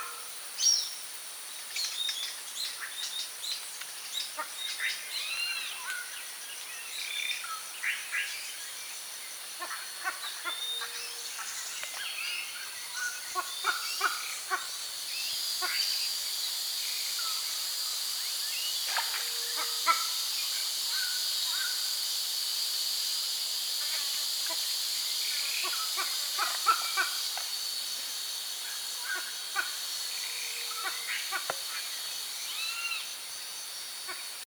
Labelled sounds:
Boat-billed Heron (Cochlearius cochlearius)
- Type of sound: call